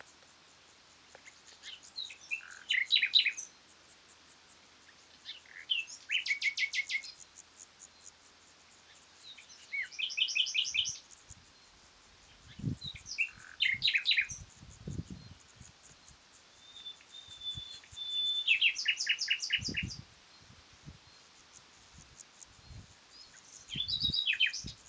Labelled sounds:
Common Nightingale (Luscinia megarhynchos)
- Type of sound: song
- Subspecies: megarhynchos
- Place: İrfaniye Mahallesi, Nilüfer, Bursa Province, Turkey
- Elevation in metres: 160
- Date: 2016-05-08 15:30